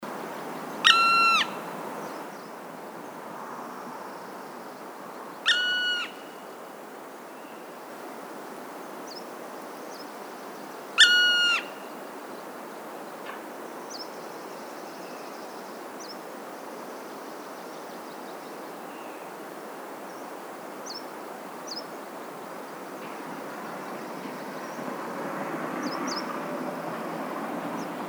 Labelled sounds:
Black Woodpecker (Dryocopus martius)
- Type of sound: call, flight call
- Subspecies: khamensis
- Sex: male
- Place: above Erdaoping, Mengbishan, Sichuan, China
- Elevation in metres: 3750
- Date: 2014-06-06 16:11
- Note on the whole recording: Same bird as on XC183154, XC183155